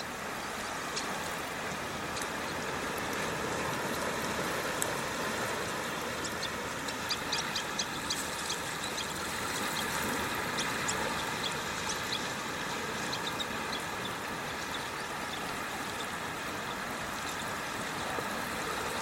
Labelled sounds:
Sanderling (Calidris alba)
- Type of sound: call